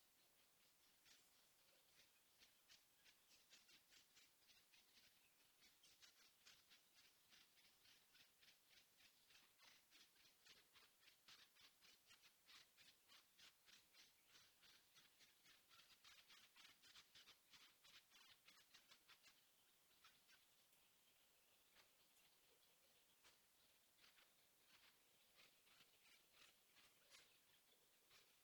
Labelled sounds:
Eurasian Reed Warbler (Acrocephalus scirpaceus)
- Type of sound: song